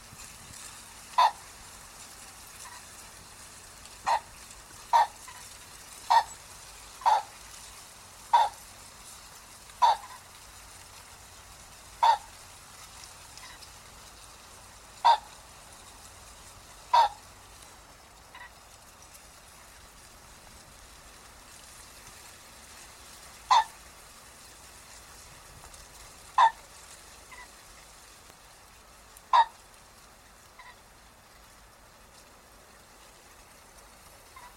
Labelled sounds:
Common Pheasant (Phasianus colchicus)
- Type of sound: call